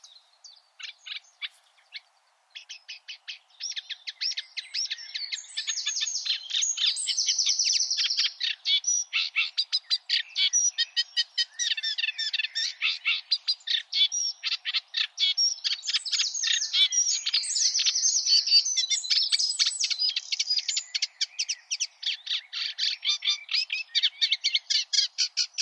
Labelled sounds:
Eurasian Reed Warbler (Acrocephalus scirpaceus)
- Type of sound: song